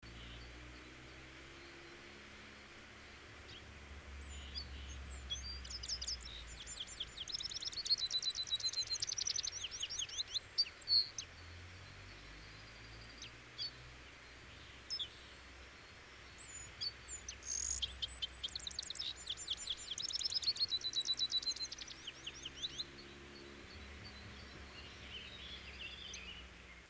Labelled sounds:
Corsican Finch (Carduelis corsicana)
- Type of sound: song
- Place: Ghisoni, Haute-Corse, Corsica, France
- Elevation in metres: 1300
- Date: 2012-05-29 11:00